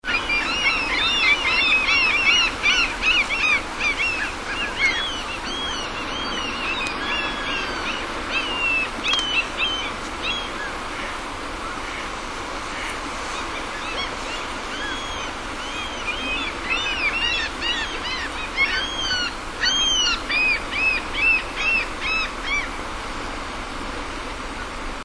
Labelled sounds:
Short-billed Gull (Larus brachyrhynchus)
- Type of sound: call
- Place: Witty's Lagoon, Metchosin, British Columbia, Canada
- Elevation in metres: 10
- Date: 2011-04-08 10:00
- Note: Calls (including long calls) from a flock of adults roosting on a beach